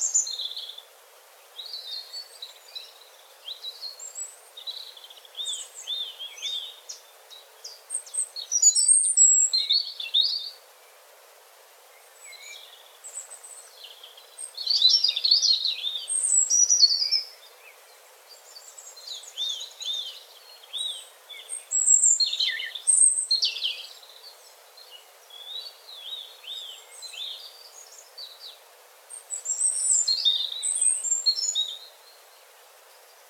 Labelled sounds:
European Robin (Erithacus rubecula)